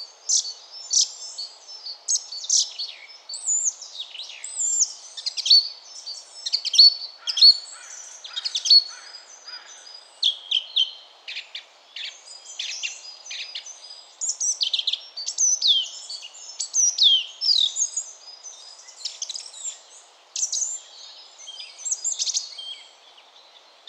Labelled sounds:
Song Thrush (Turdus philomelos)
- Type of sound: song